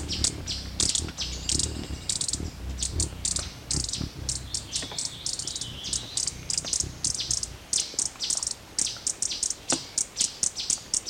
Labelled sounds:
Speckled Hummingbird (Adelomyia melanogenys)
- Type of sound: call